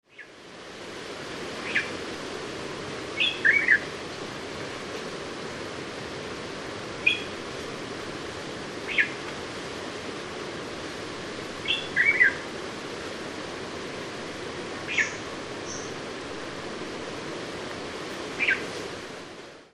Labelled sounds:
Red-vented Bulbul (Pycnonotus cafer)
- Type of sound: song?
- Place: Caqalai Island, Fiji
- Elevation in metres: 1
- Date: 2012-06-12 10:29